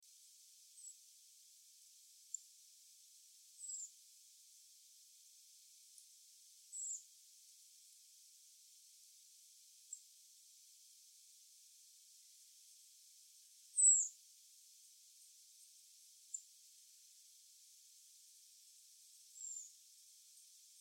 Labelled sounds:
Redwing (Turdus iliacus)
- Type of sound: nocturnal flight call
- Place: Montpellier, Hérault, Languedoc-Roussillon, France
- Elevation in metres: 50
- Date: 2020-03-31 03:23